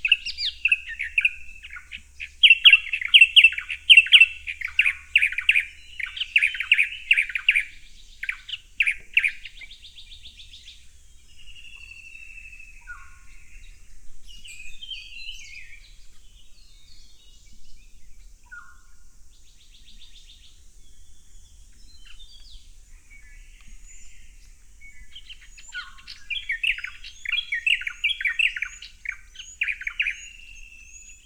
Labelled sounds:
Bronzed Drongo (Dicrurus aeneus)
- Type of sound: call